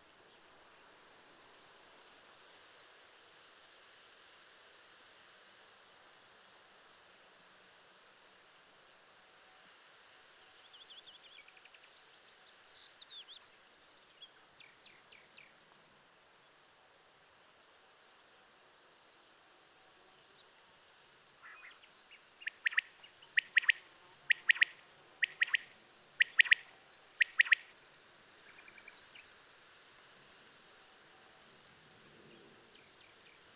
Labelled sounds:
Common Quail (Coturnix coturnix)
- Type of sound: song